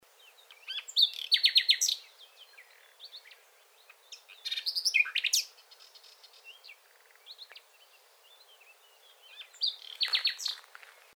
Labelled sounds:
Common Nightingale (Luscinia megarhynchos)
- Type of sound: song
- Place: Ervedal, Avis, Portalegre, Portugal
- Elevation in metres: 200
- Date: 2019-03-31 10:00
- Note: Same bird as in XC466027, XC466028 and XC466029 Editing: High-pass filter, some amplification. Equipment: Olympus WS-822 digital recorder with internal microphone